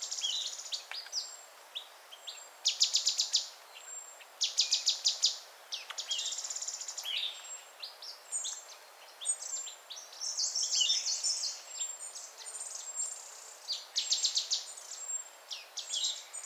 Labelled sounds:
Blue-winged Minla (Actinodura cyanouroptera)
- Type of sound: call